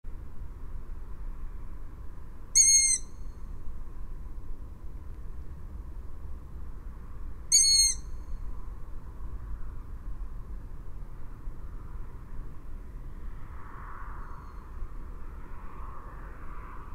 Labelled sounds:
Long-eared Owl (Asio otus)
- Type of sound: begging call
- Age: juvenile
- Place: Palazzolo sull'Oglio, Brescia, Lombardy, Italy
- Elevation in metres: 180
- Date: 2014-07-04 00:57